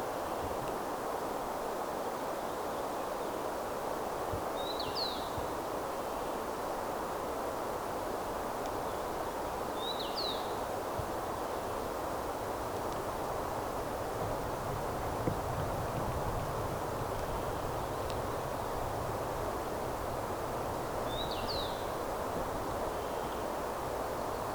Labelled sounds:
Common Rosefinch (Carpodacus erythrinus)
- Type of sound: song